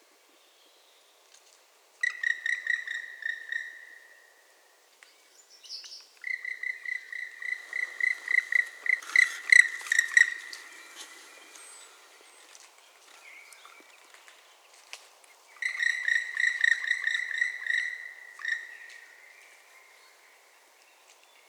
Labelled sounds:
Black Woodpecker (Dryocopus martius)
- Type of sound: flight call
- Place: Włodawa (near Wlodawa), włodawski, lubelskie, Poland
- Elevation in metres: 170
- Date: 2019-03-20 09:00